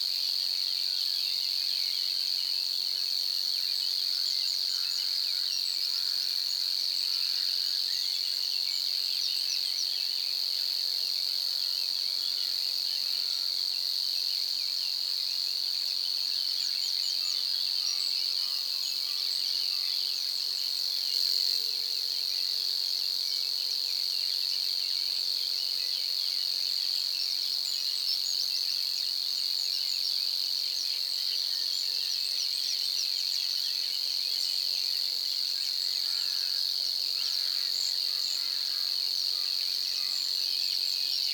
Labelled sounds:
Savi's Warbler (Locustella luscinioides)